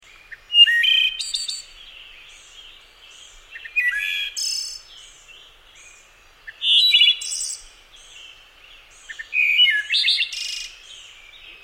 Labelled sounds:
Wood Thrush (Hylocichla mustelina)
- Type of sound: song
- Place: Abington (near Huntingdon Valley), Montgomery, Pennsylvania, United States
- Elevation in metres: 30
- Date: 2013-05-18 08:10
- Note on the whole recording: whisper song began when another Wood Thrush approached the singer